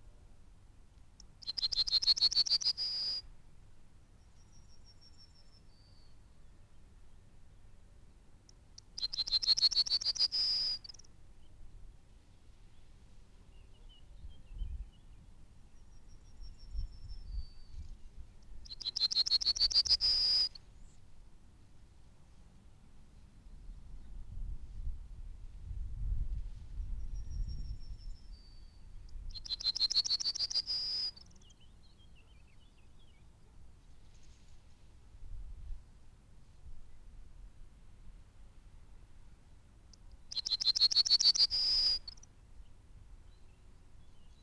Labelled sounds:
Corn Bunting (Emberiza calandra)